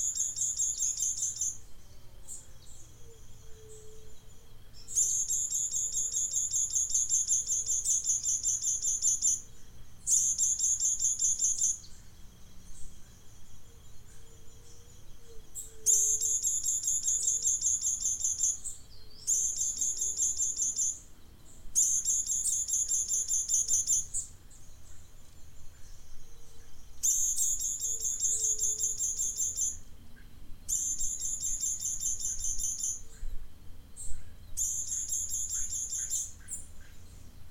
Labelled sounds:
White-throated Hummingbird (Leucochloris albicollis)
- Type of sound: song